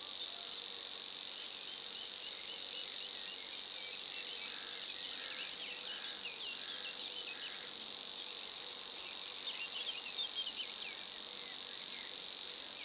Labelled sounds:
Savi's Warbler (Locustella luscinioides)